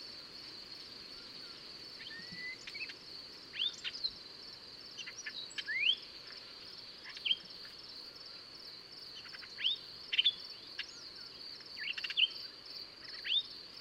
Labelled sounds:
Hooded Oriole (Icterus cucullatus)
- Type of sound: dawn song